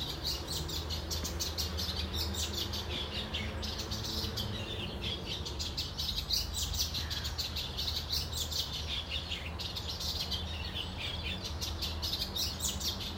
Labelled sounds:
Eastern Olivaceous Warbler (Iduna pallida)
- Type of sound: song